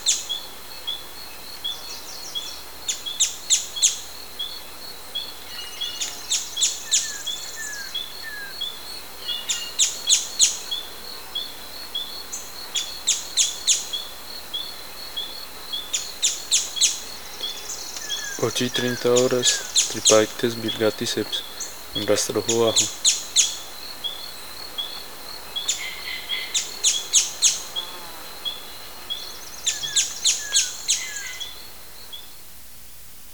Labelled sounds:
Streak-capped Treehunter (Thripadectes virgaticeps)
- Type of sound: song